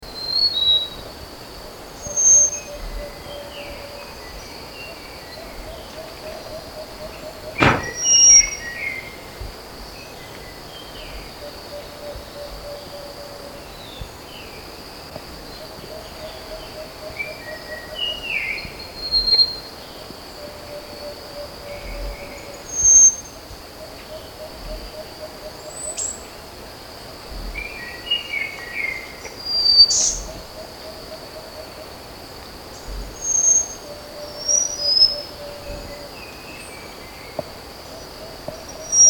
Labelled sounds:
Rufous-headed Tailorbird (Phyllergates heterolaemus)
- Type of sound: song
- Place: Mount Kitanglad, Bukidnon Province, Mindanao, Philippines
- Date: 1997-07-08
- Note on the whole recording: singing bird